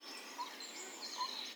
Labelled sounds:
Common Toad (Bufo bufo)
- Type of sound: advertisement call
- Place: Groß-Gerau (near Riedstadt), Darmstadt, Hessen, Germany
- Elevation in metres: 90
- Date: 2024-03-14 20:00